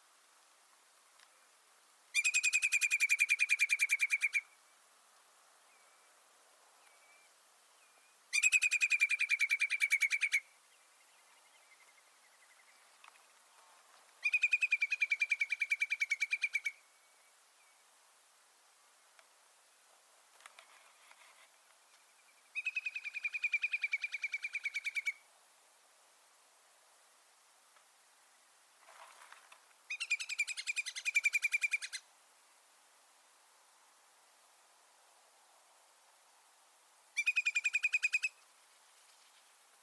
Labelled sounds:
Eurasian Whimbrel (Numenius phaeopus)